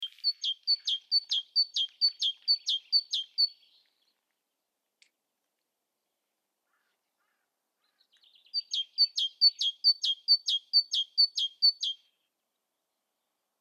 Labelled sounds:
Great Tit (Parus major)
- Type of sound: song
- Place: Høsbjør, Ringsaker, County of Hedmark, Norway
- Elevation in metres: 150
- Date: 2017-04-03 12:00